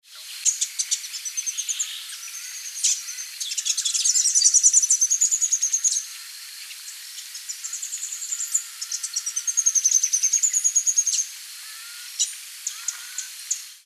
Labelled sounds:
Guira Tanager (Hemithraupis guira)
- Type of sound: song
- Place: Acambuco, Tartagal, Salta, Argentina
- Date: 2005-03-25